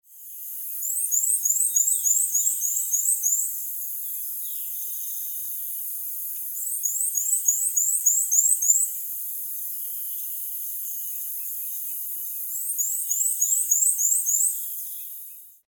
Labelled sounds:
Fawn-breasted Tanager (Pipraeidea melanonota)
- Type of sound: song
- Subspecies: venezuelensis
- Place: Napo: 'Cabañas San Isidro', 1-2 km SW Cosanga, Ecuador
- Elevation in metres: 1940